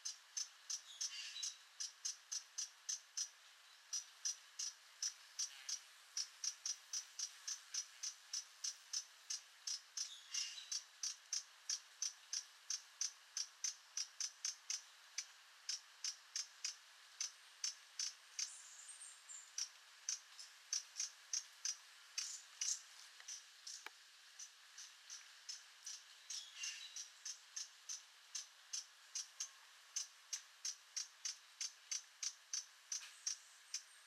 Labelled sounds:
Cinnamon Hummingbird (Amazilia rutila)
- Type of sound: call